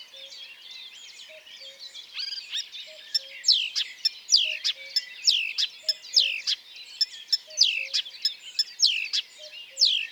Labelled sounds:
Marsh Warbler (Acrocephalus palustris)